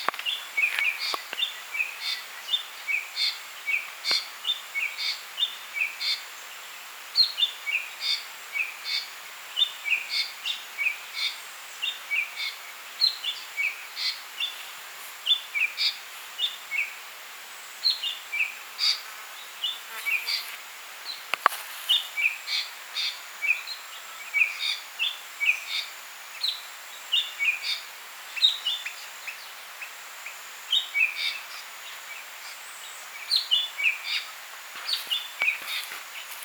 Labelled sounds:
Crested Drongo (Dicrurus forficatus)
- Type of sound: call
- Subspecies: forficatus
- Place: Ranomafana National Park, Vohiparara, Madagascar
- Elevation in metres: 950
- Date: 2018-05-20 11:00
- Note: Natural calls of single individual perched about 10 meters high in tree. Overcast morning with light rain